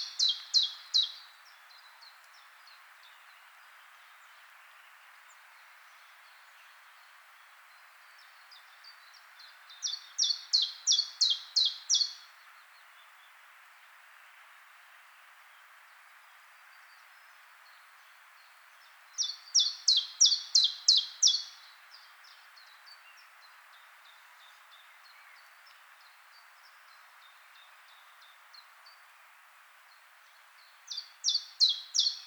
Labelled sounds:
Common Chiffchaff (Phylloscopus collybita)
- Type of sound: song